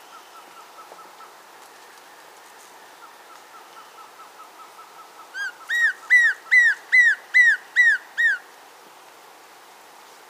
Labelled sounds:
White-bearded Antshrike (Biatas nigropectus)
- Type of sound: song